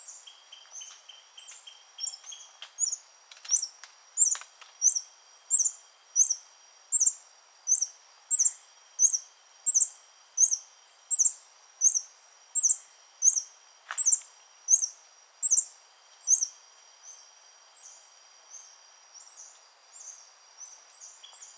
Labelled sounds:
Streak-necked Flycatcher (Mionectes striaticollis)
- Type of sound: song
- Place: RNA Arrierito Anqioqueño, Anorí, Antioquia, Colombia
- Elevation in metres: 1600
- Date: 2020-03-09 10:00
- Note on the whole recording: same inds. as XC533957